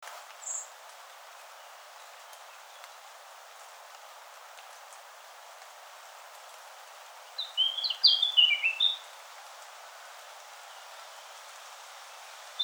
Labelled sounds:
Eurasian Blackcap (Sylvia atricapilla)
- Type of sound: song
- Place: Augsburg, Siebentischwald, east of past Behringer Hof, Germany
- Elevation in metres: 500
- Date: 2017-07-25 05:00
- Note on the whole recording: in mixed forest -- sound was trapped ...habi:'TANNE1-REWE' ----- i tryed to record sound of moult-time in the wood ...i fastened for that 4 days my recorder at a low branch of a spruce (the wind in the tree is sometimes stronger to hear, sorry) when i was at this place at 22.07.17 morning... nearly the only birds i heard, were juv. Phylloscopus collybita with their adults - and there was strong calm of birds in the forest. -- ....but when my recorder was alone in this habitat we hear quiet a lot of birds --and when in this seldom entered place... were people these days... the birds stopped singing and calling immediately for 1 hour and longer! ....>>> generally noted to moult: "The birds stop singing. Most birds already did, or sing infrequent. ---- Mating, nesting, breeding, feeding, caring. Exhausted. --- Renew worn plumage. --- Moult, fattening up for migration or the coming winter. ---- Apart from silence, the only new sounds this time of year are those of juveniles and of some birds already returning from up north"